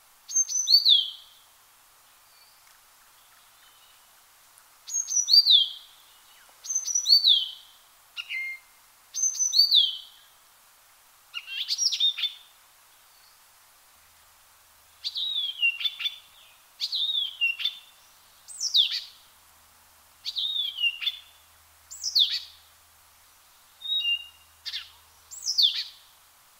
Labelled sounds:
Blyth's Reed Warbler (Acrocephalus dumetorum)